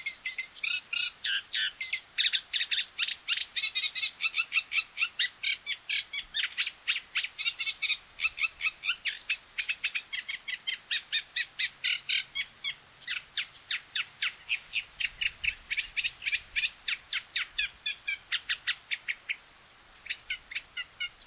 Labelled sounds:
Eurasian Reed Warbler (Acrocephalus scirpaceus)
- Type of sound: song